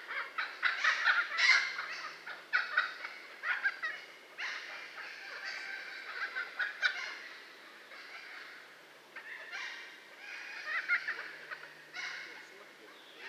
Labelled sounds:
Thick-billed Parrot (Rhynchopsitta pachyrhyncha)
- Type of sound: call